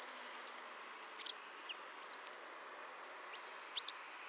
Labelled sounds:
Tawny Pipit (Anthus campestris)
- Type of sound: flight call
- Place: Aerodrome of Toussus-le-Noble (near Toussus-le-Noble), Yvelines, Île-de-France, France
- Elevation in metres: 150
- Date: 2019-09-11 08:30